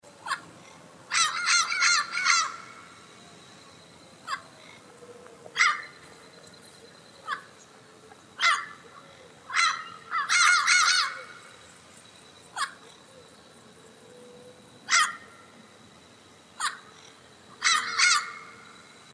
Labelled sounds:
Turquoise-fronted Amazon (Amazona aestiva)
- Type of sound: song
- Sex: female, male
- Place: Tanquã, Rio Piracicaba, Piracicaba, São Paulo, Brazil
- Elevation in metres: 460
- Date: 2013-09-04 08:00